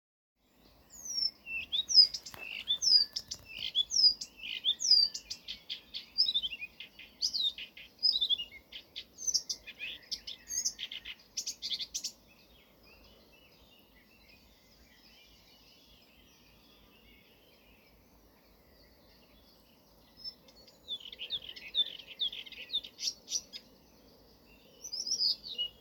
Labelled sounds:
Blyth's Reed Warbler (Acrocephalus dumetorum)
- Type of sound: song
- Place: Langport, Somerset, England, United Kingdom
- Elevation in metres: 10
- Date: 2021-06-02 09:30